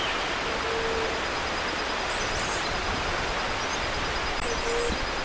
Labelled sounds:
White-tipped Dove (Leptotila verreauxi)
- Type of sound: call
- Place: Refugio de Vida Silvestre, Laquipampa, Peru
- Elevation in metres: 950
- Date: 2014-05-13 10:00
- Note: Distant bird on the other side of a river gulley